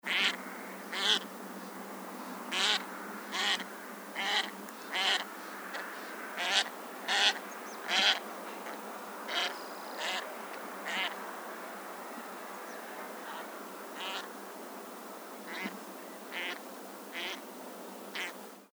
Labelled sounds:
White-cheeked Pintail (Anas bahamensis)
- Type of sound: duet, flight call
- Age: adult
- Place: Talcahuano, Concepcion, Bío Bío, Chile
- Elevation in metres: 0
- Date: 2021-12-14 08:30